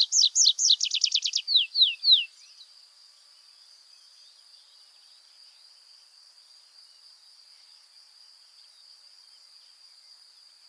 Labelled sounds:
Tree Pipit (Anthus trivialis)